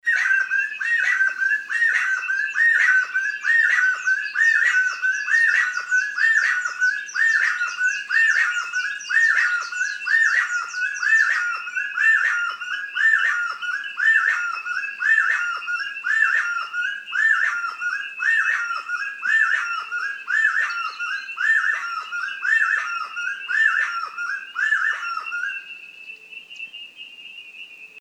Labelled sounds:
Black-fronted Wood Quail (Odontophorus atrifrons)
- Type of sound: song
- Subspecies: atrifrons
- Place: San Lorenzo Ridge, Santa Marta Mountains, Colombia
- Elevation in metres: 2600
- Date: 2016-04-04 07:00
- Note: a couple walking in the dense Chusquea bamboo understory